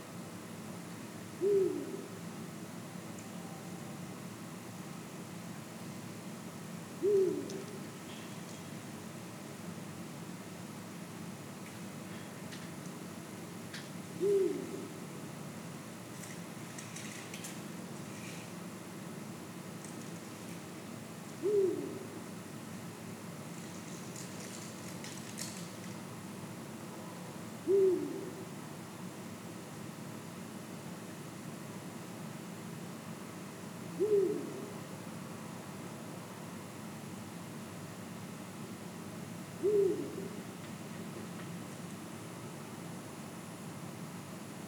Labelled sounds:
Eurasian Eagle-Owl (Bubo bubo)
- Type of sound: song